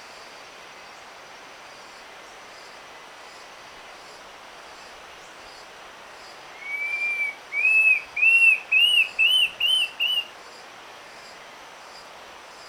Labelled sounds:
Tufted Antshrike (Mackenziaena severa)
- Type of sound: song